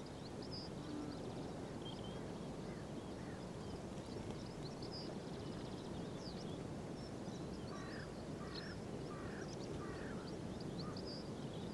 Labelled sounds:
Dunnock (Prunella modularis)
- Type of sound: song